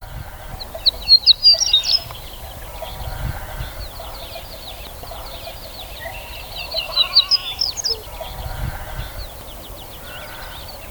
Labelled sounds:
Horned Lark (Eremophila alpestris)
- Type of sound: song
- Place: Korkuteli, Korkuteli, Antalya, Turkey
- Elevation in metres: 1000
- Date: 2015-06-01 07:00